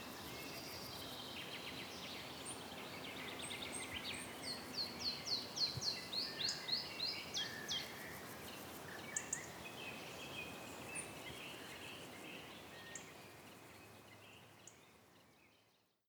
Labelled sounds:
Common Chiffchaff (Phylloscopus collybita)